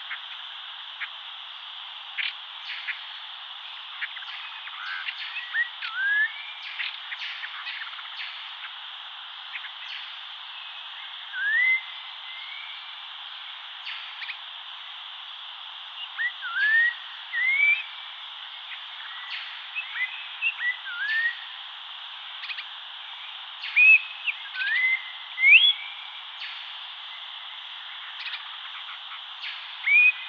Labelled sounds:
Tanzanian Illadopsis (Illadopsis distans)